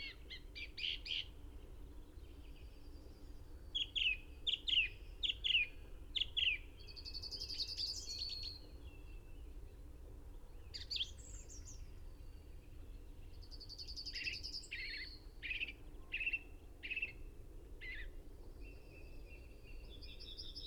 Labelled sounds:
Song Thrush (Turdus philomelos)
- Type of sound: song